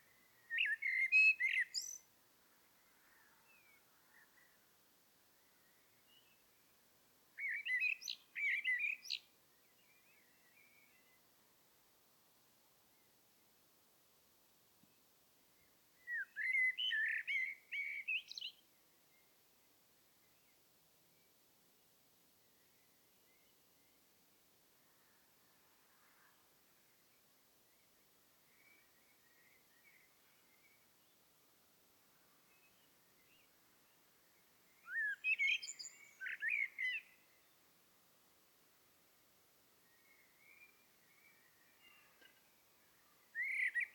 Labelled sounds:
Common Blackbird (Turdus merula)
- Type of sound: song